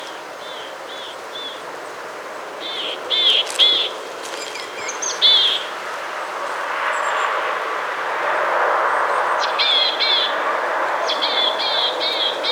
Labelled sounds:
Willow Tit (Poecile montanus)
- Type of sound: alarm call, call
- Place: Boningen, Olten, Solothurn, Switzerland
- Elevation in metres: 440
- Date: 2016-03-07 14:09